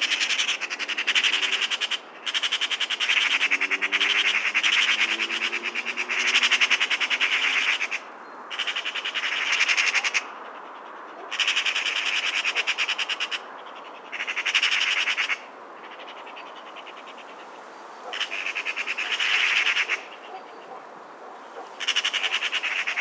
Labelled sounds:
Eurasian Magpie (Pica pica)
- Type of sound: call